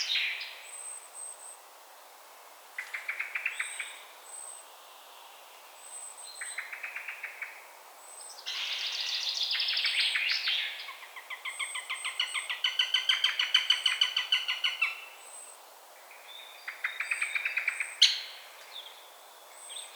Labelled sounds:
Eurasian Sparrowhawk (Accipiter nisus)
- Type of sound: alarm call